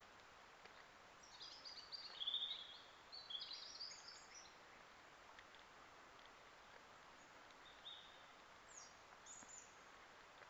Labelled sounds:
European Robin (Erithacus rubecula)
- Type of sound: song
- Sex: male
- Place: Gornomariyskiy rayon, Mari El Republic, Russian Federation
- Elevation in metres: 90
- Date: 2013-04-28 20:30